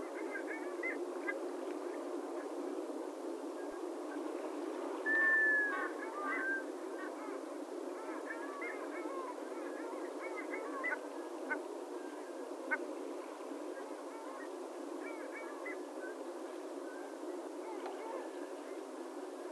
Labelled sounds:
Black Scoter (Melanitta americana)